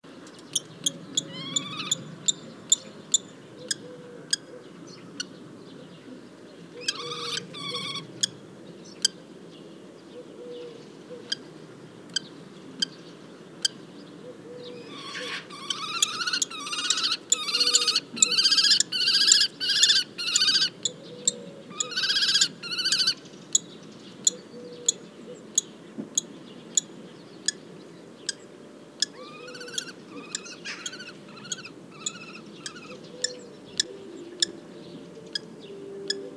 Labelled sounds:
Common Kestrel (Falco tinnunculus)
- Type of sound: call, song
- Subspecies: tinnunculus
- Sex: female, male
- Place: Złaków Kościelny, łowicki, województwo łódzkie, Poland
- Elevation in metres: 90
- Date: 2015-03-08 12:40
- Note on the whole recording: Male attracting/showing the nesting place for female, and responding female. Semicolony of about 6 pairs